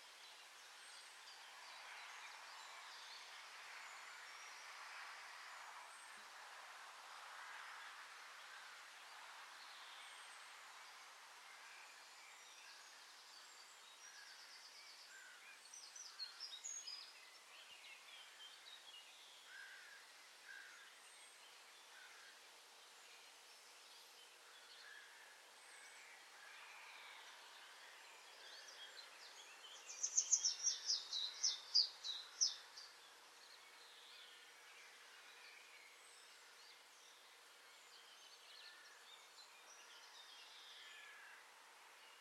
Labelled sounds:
Willow Warbler (Phylloscopus trochilus)
- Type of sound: song